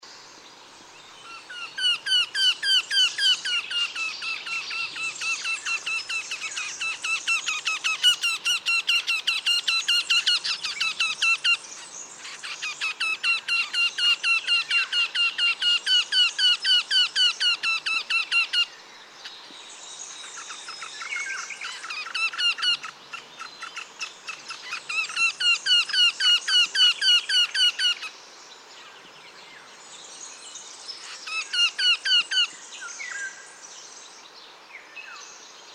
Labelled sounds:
Eurasian Wryneck (Jynx torquilla)
- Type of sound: song
- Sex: female, male
- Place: El Baix Llobregat (near Abrera), Barcelona, Catalunya, Spain
- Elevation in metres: 90
- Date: 2019-05-05 09:30